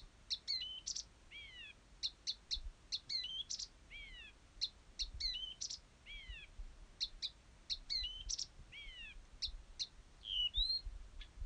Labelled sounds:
Blyth's Reed Warbler (Acrocephalus dumetorum)
- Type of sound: song